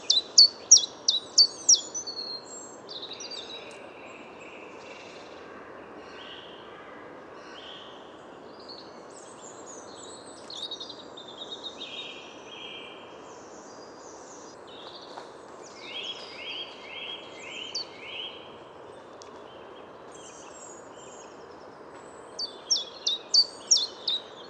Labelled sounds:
Common Chiffchaff (Phylloscopus collybita)
- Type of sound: song